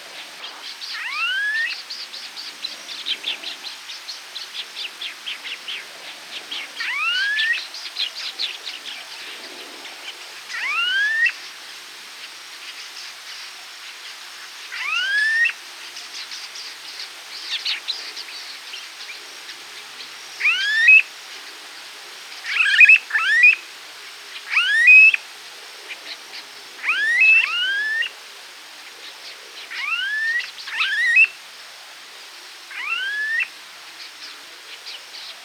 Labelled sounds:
Smooth-billed Ani (Crotophaga ani)
- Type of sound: begging call, call, flight call
- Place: Rio Cristina, Sertão de Barra do Una, São Sebastião, São Paulo, Brazil
- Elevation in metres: 30
- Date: 2000-04-29 11:10
- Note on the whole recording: DCB 312-4